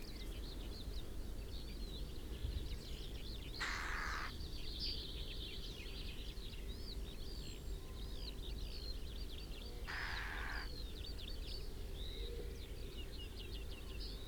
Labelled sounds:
Western Jackdaw (Coloeus monedula)
- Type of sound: call